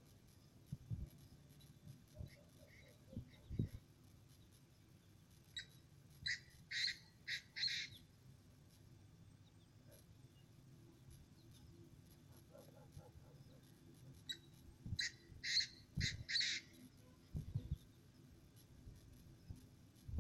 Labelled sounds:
Painted Francolin (Francolinus pictus)
- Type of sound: call